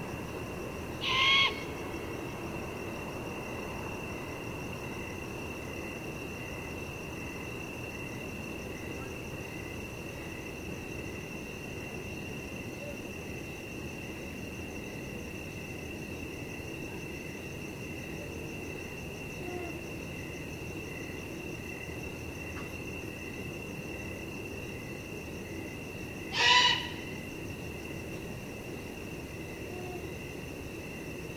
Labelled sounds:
Great Horned Owl (Bubo virginianus)
- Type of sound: begging call